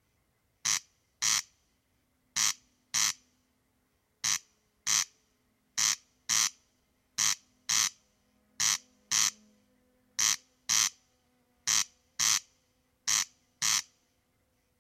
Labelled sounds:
Corn Crake (Crex crex)
- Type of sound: song